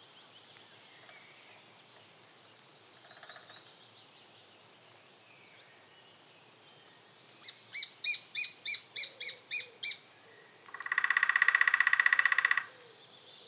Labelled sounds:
Lesser Spotted Woodpecker (Dryobates minor)
- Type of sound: drumming